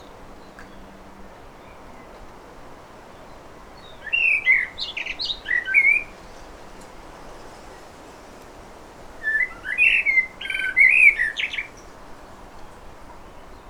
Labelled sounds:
Common Blackbird (Turdus merula)
- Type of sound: song